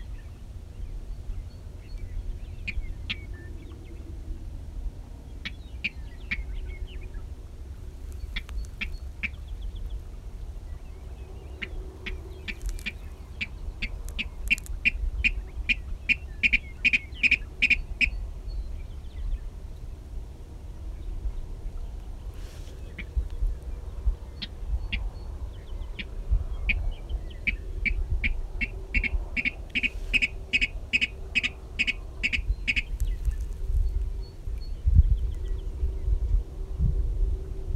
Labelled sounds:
Virginia Rail (Rallus limicola)
- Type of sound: call